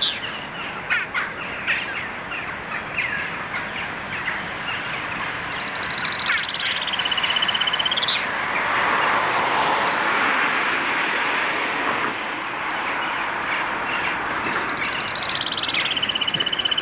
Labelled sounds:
Common Chaffinch (Fringilla coelebs)
- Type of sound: song